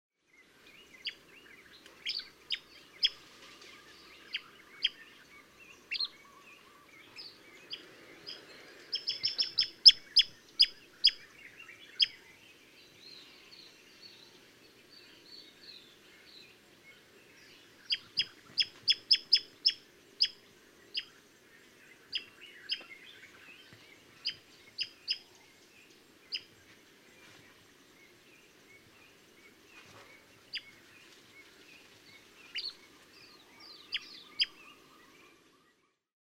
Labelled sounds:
Little Bee-eater (Merops pusillus)
- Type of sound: call
- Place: Abuko Nature Reserve, Gambia
- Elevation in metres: 10
- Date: 2018-06-19 10:15